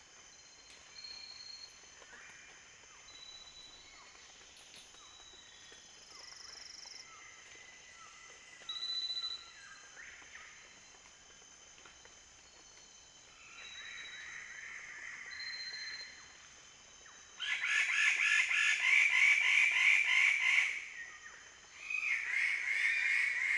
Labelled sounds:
Standardwing (Semioptera wallacii)
- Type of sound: song